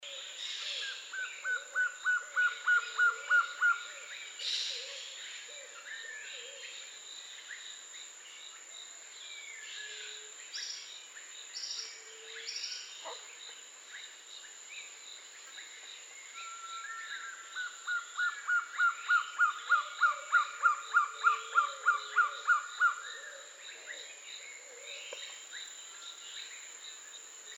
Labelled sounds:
Gartered Trogon (Trogon caligatus)
- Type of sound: song
- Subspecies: sallaei
- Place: Paval, Chiapas, Mexico
- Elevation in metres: 500
- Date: 2015-03-28 17:35
- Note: from the canopy